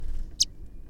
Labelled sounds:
Mangrove Warbler (Setophaga petechia)
- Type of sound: call
- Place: Topolobampo, Ahome, Sinaloa, Mexico
- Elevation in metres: 0
- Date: 2020-01-08 12:00